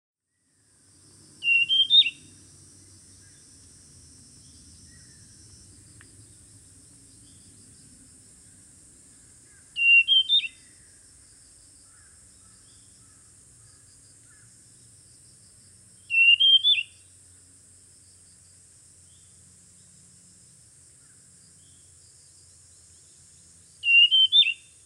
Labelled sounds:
Ryukyu Flycatcher (Ficedula owstoni)
- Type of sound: song
- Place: Ishigaki-jima, central region, Japan
- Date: 2015-05-26 12:30